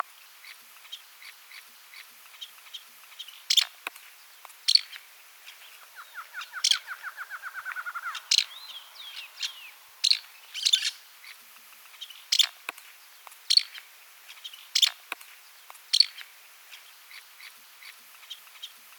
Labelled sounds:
Tawny-crowned Pygmy Tyrant (Euscarthmus meloryphus)
- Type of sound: call
- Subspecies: meloryphus
- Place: Canudos, Canudos, Bahia, Brazil
- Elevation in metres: 380
- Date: 2022-03-22 15:45